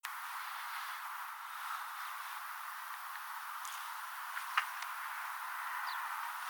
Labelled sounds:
Tawny Pipit (Anthus campestris)
- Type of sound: flight call
- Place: Tafelbergheide, Huizen, Netherlands
- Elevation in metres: 30
- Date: 2021-09-08 07:30